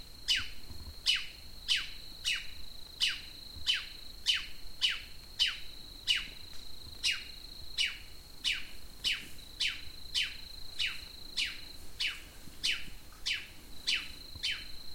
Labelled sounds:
Northern Puffback (Dryoscopus gambensis)
- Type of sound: call
- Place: Bufumbira (near Bwanjebe), Wilaya ya Kisoro, Mkoa wa Magharibi, Uganda
- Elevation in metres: 2400
- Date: 2005-11-23 14:30
- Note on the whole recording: No modification. Coordinates are not exact, on the slopes of Mt. Sabinyo